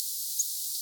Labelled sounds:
Myrtle Warbler (Setophaga coronata)
- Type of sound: flight call
- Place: Sandy Hook, Monmouth Co., NJ, United States
- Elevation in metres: 0
- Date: 2022-01-28 08:00